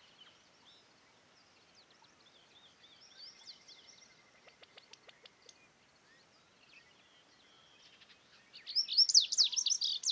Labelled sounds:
Lazuli Bunting (Passerina amoena)
- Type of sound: song